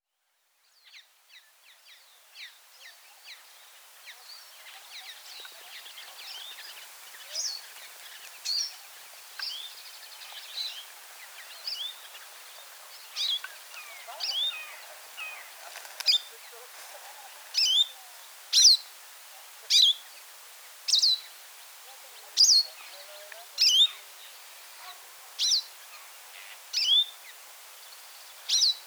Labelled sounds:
Black-chinned Siskin (Spinus barbatus)
- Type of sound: call
- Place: Quebrada del Cepillo, Chile
- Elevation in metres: 220
- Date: 2021-08-15 16:30
- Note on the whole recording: ZOOM0002_Tr1 - Jilguero Austral Calls.WAV